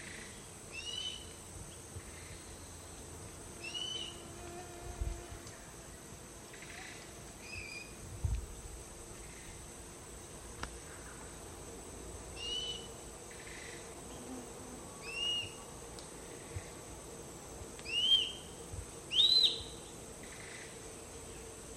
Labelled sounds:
Zimmer's Flatbill (Tolmomyias assimilis)
- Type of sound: song